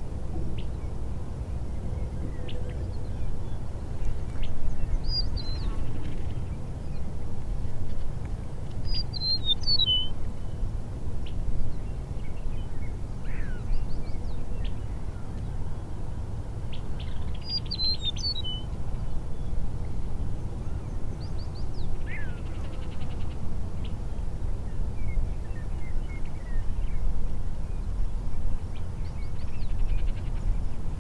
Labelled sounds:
Eastern Meadowlark (Sturnella magna)
- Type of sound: song